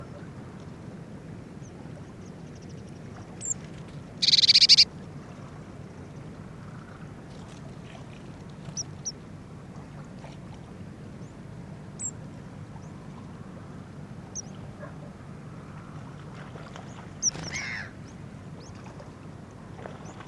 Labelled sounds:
Eurasian Blue Tit (Cyanistes caeruleus)
- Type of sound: flight call
- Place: Barleycove, County Cork, Ireland
- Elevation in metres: 0
- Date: 2022-11-04 07:00